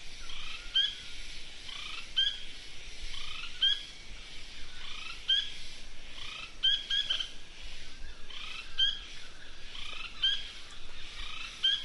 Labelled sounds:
Chestnut-throated Spinetail (Synallaxis cherriei)
- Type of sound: song